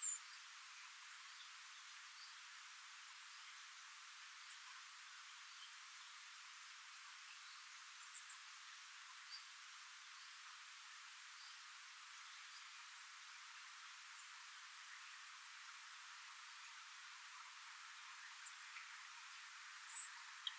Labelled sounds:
European Robin (Erithacus rubecula)
- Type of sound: begging call